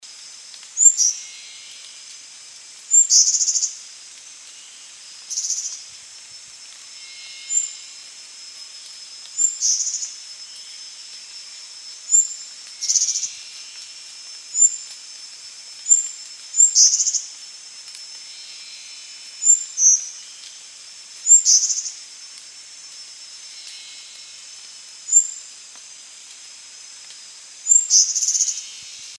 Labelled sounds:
Rufous-chested Flycatcher (Ficedula dumetoria)
- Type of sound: call
- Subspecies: muelleri
- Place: Danum Valley Field Centre, Danum Valley, Sabah, Borneo, Malaysia
- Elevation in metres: 160
- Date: 2008-06-22